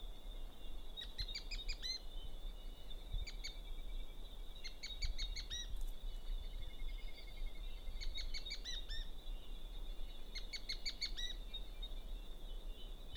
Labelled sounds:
Rusty-headed Spinetail (Synallaxis fuscorufa)
- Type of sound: song